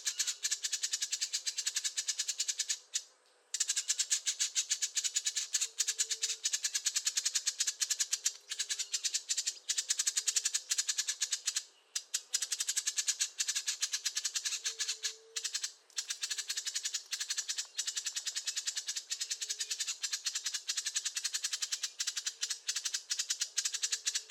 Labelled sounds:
Sinaloa Wren (Thryophilus sinaloa)